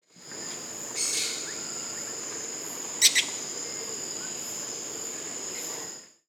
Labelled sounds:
Red-flanked Lorikeet (Hypocharmosyna placentis)
- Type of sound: flight call
- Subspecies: intensior
- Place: Weda, Central Halmahera, North Maluku, Indonesia
- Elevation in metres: 80
- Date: 2019-09-01 09:30